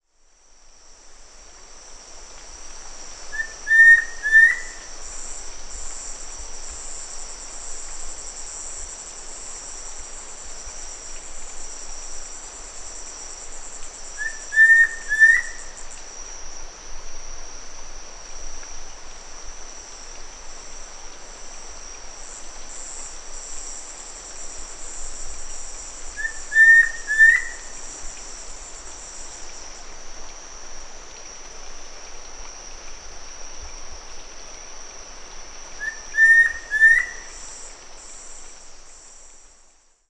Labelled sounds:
Yellow-breasted Antpitta (Grallaria flavotincta)
- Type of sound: song
- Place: Las Tangaras, Colombia
- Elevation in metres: 1800